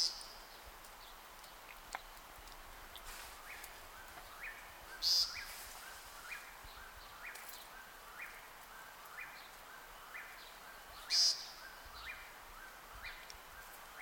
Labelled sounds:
American Woodcock (Scolopax minor)